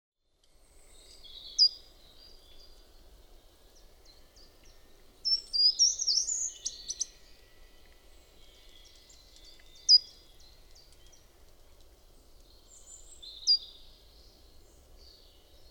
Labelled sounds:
Short-toed Treecreeper (Certhia brachydactyla)
- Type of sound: call, song
- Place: Hageven, Limburg, Vlaanderen, Belgium
- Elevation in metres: 30
- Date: 2021-03-24 09:30
- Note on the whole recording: Song and calls of two birds feeding together